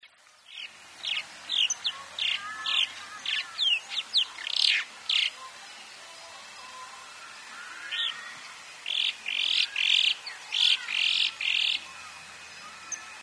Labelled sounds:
Grey-breasted Martin (Progne chalybea)
- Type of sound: song
- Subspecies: chalybea
- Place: Finca La Magnolia, Corregimiento Totumo, Ibague, Tolima, Colombia
- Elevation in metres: 1000
- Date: 1999-08-07 12:36
- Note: Bird with nest